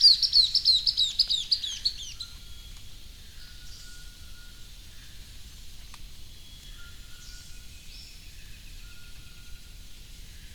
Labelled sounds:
Spot-backed Antbird (Hylophylax naevius)
- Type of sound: song